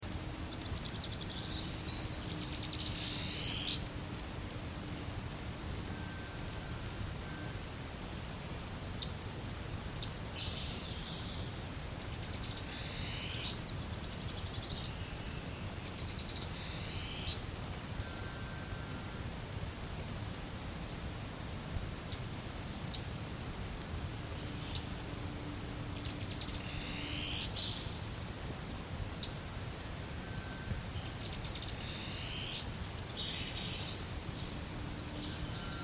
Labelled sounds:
Roraiman Warbler (Myiothlypis roraimae)
- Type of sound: song
- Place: La Escalera, Sierra de Lema, Bolívar, Venezuela
- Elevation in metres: 1200
- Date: 1984-04-15
- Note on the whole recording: Pair singing; note alternating song types. Sometimes considered a separate species, Roraiman Warbler, B. roraimae